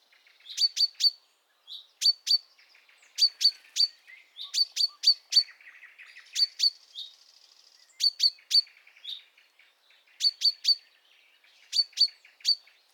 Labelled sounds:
Common Chaffinch (Fringilla coelebs)
- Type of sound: alarm call
- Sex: female
- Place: Lummelunda, Gotland, Sweden
- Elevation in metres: 0
- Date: 2015-05-28 06:05
- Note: Alarm calls from a female with a squirrel in the same tree. The male is heard in the background; was moving around in other trees. He got his own recording in XC291971